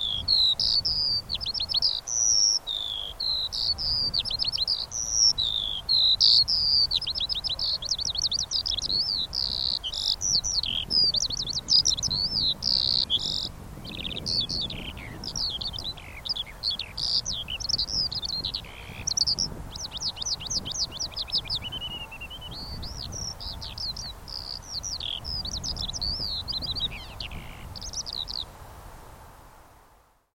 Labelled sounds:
Eurasian Skylark (Alauda arvensis)
- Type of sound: song